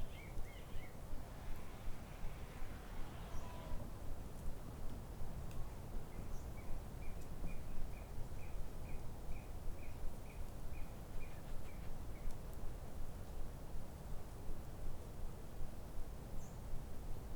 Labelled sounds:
Chatham Snipe (Coenocorypha pusilla)